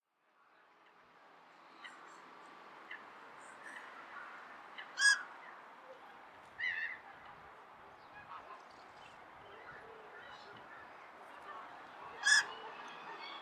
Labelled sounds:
Common Gull (Larus canus)
- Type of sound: call
- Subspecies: canus
- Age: adult
- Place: Cork Lough, Cork city, Ireland
- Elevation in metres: 20
- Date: 2020-02-14 15:17
- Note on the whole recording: A few calls and long calls from an adult Common Gull defending some provisioned food from other gulls. High pass filter applied below 1kHz, noise reduction also applied, and the mono recording was convered into stereo on Audacity